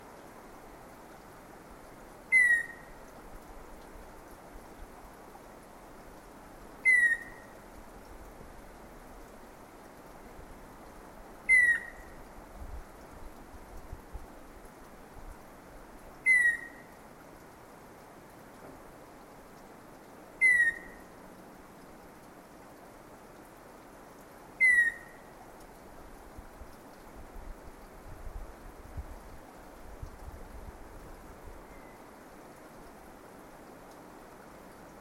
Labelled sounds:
Red-and-white Antpitta (Grallaria erythroleuca)
- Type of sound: call
- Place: KM44, above Pillahuata, Pilcopata Road, dpto. Cusco, Peru
- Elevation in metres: 2750
- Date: 2011-08-12 11:22
- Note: After playback. Distance to mic. 4m, by roadside, now nearly 20min since playback